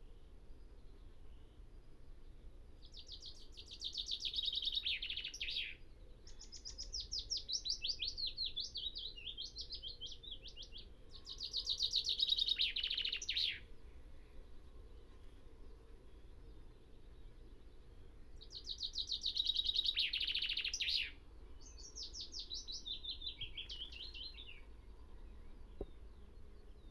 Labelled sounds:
Willow Warbler (Phylloscopus trochilus)
- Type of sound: song